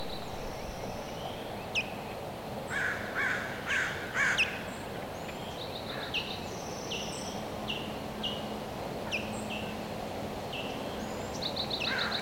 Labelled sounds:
White-tailed Kite (Elanus leucurus)
- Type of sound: call
- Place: Teal Bend, Sacramento County, California, United States
- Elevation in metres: 10
- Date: 2017-04-16 09:30